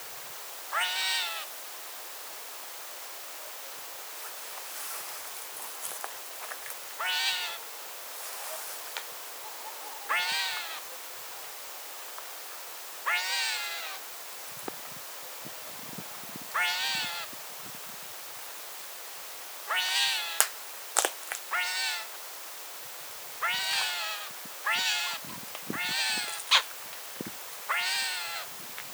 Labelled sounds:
Eurasian Jay (Garrulus glandarius)
- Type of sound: song, subsong
- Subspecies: bispecularis
- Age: adult
- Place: Almora (near Saur), Kumaon Division, Uttarakhand, India
- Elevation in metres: 2300
- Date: 2023-02-15 08:00